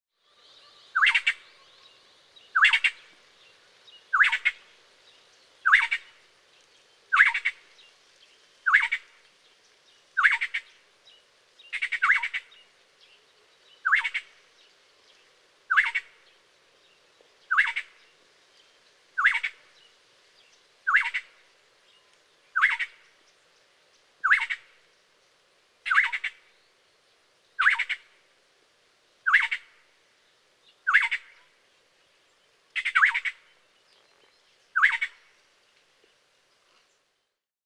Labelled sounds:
Yellow-crowned Gonolek (Laniarius barbarus)
- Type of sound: song
- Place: Kombo Central, West Coast Region, Gambia
- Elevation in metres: 20
- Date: 2018-06-17 09:00